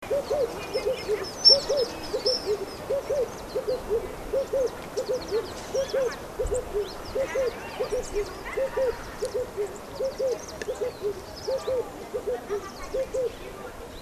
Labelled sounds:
Red-eyed Dove (Streptopelia semitorquata)
- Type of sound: song
- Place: Desta Menda, Ethiopia
- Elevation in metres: 2618
- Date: 2010-01-24